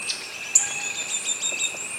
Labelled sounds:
Barred Becard (Pachyramphus versicolor)
- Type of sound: call
- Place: El Morro road, Merida, Venezuela
- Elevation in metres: 2000
- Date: 2000-07-29 09:00
- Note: ID certainty 100%. (Archiv. tape 113 side B track 49 seq. A)